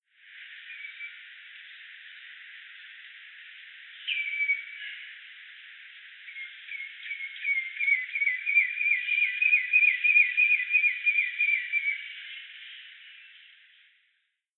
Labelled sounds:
Common Redshank (Tringa totanus)
- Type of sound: nocturnal flight call, song
- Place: tuin Guus, Laplacestraat Amsterdam, Netherlands
- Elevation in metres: 0
- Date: 2020-05-09 02:55
- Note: remarkable: a singing migrating bird